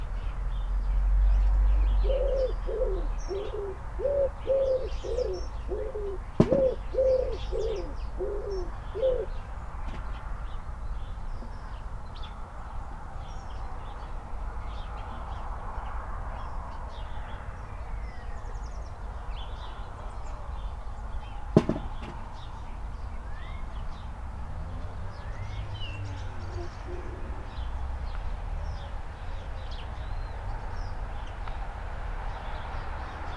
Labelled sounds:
Common Wood Pigeon (Columba palumbus)
- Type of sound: call
- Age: adult
- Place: Ryedale District, (near Helperthorpe), North Yorkshire, England, United Kingdom
- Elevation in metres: 80
- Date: 2020-01-10 08:24
- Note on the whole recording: Wood pigeon call ... SASS ... not filtered ... background noise ... some time passes between calls